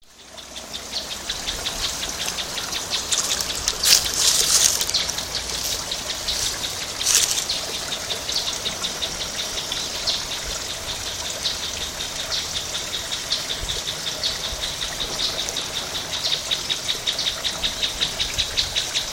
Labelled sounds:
Mouse-colored Tapaculo (Scytalopus speluncae)
- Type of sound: song
- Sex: male
- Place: Vale do Quilombo, Gramado, Rio Grande do Sul state, Brazil
- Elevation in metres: 600
- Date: 2013-10-31 17:00
- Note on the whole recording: Male singing after playback near a creek in the forest (Atlantic rainforest)